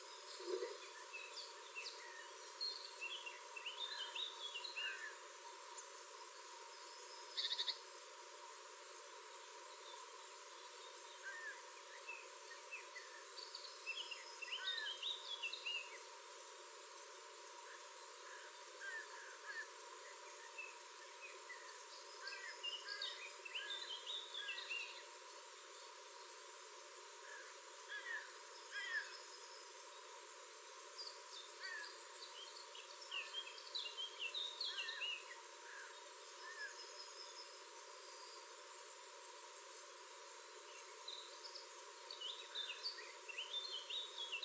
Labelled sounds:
Eurasian Blackcap (Sylvia atricapilla)
- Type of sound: song